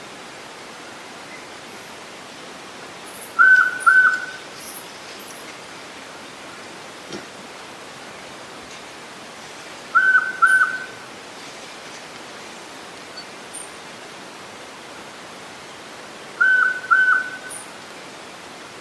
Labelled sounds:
East Brazilian Pygmy Owl (Glaucidium minutissimum)
- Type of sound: song